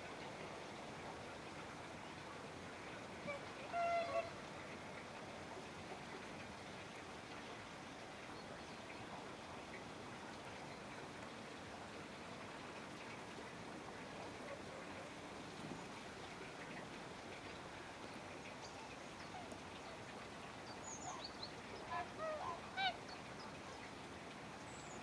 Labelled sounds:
Whooper Swan (Cygnus cygnus)
- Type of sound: call